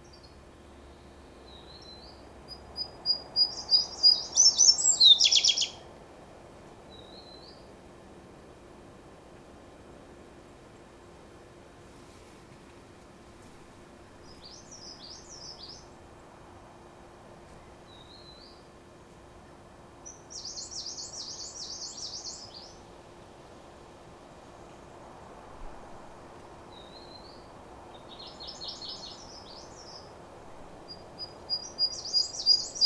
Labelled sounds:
Indian Blue Robin (Larvivora brunnea)
- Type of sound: song